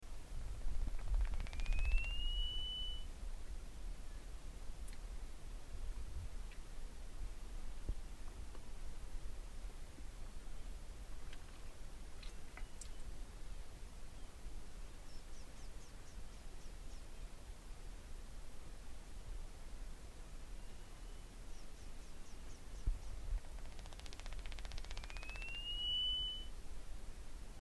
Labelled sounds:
Eastern Clapper Lark (Mirafra fasciolata)
- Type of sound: call
- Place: Aberdeen Plain (near Kendrew), Western District, Eastern Cape, South Africa
- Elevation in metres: 600
- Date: 2016-02-01 07:00